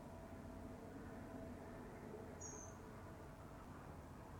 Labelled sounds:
Dunnock (Prunella modularis)
- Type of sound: nocturnal flight call
- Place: Jarrow, County Durham, Great Britain, United Kingdom
- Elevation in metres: 30
- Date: 2021-11-02 03:21